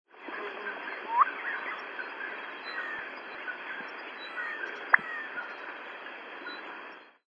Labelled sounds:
Black-bellied Bustard (Lissotis melanogaster)
- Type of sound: call
- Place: Mutinondo Wilderness area, Northern Province, Zambia
- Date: 2017-12-13 06:00